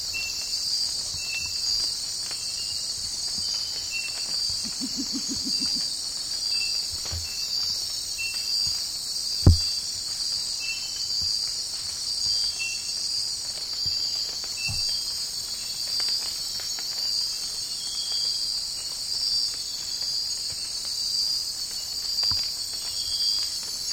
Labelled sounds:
Spectacled Owl (Pulsatrix perspicillata)